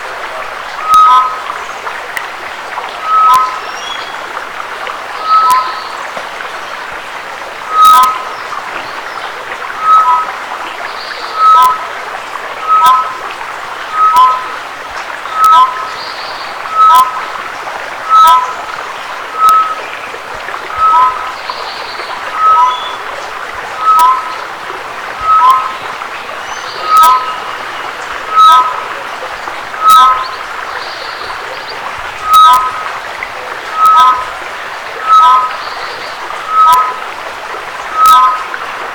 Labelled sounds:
Tropical Boubou (Laniarius major)